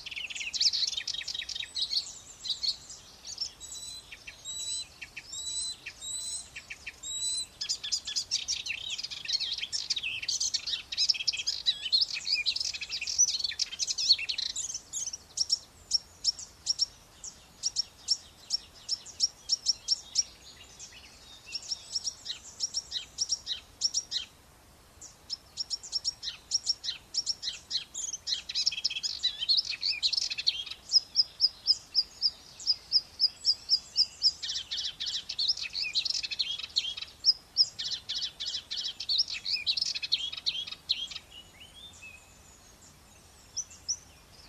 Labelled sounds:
Melodious Warbler (Hippolais polyglotta)